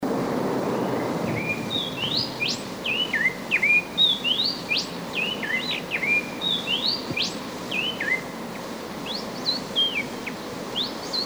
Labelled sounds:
Inca Wren (Pheugopedius eisenmanni)
- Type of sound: call, song
- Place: Cusco: 'Inca Trail' between Wynnawaynu and Machu Picchu, Peru
- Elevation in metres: 2500
- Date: 1983-07-05